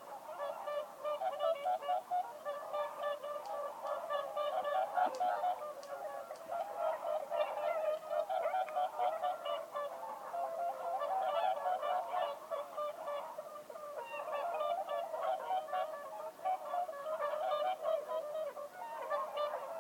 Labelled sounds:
Whooper Swan (Cygnus cygnus)